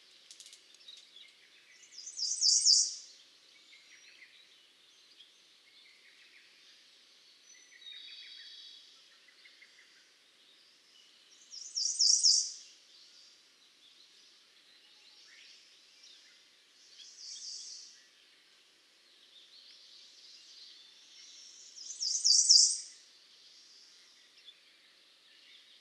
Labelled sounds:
Ijima's Leaf Warbler (Phylloscopus ijimae)
- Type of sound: song